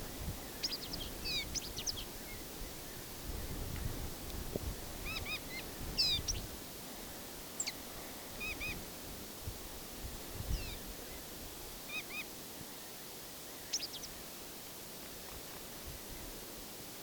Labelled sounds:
Blue-grey Gnatcatcher (Polioptila caerulea)
- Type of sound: song
- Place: Bear Canyon, Pryor Mountains, Carbon County, Montana, United States
- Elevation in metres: 1600
- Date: 2017-05-19 14:10